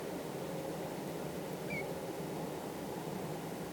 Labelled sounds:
European Golden Plover (Pluvialis apricaria)
- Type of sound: call, flight call, nocturnal flight call
- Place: Great Britain (near Meppershall), Central Bedfordshire, England, United Kingdom
- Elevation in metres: 70
- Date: 2020-11-27 23:15
- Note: Recorder runs all night in garden. No modification to recording, but 300Hz low-cut filter set on recorder. Thinking most likely to be Golden Plover at this location, but it's not a call I'm familiar with. Resolved as Golden Plover, following reply on Mysteries forum